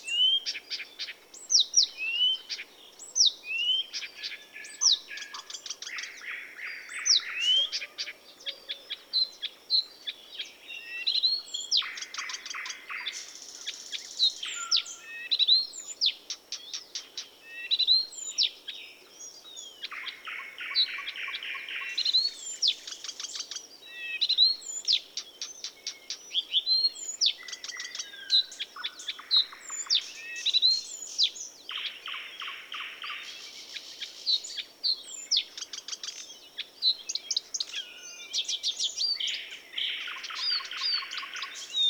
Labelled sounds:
Blyth's Reed Warbler (Acrocephalus dumetorum)